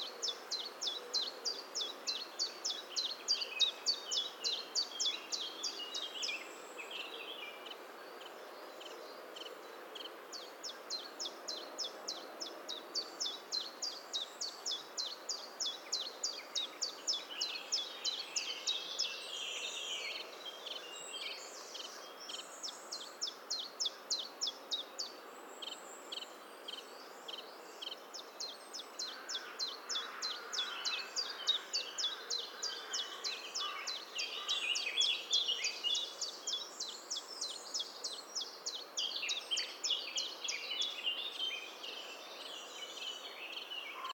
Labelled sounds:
Common Chiffchaff (Phylloscopus collybita)
- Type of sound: song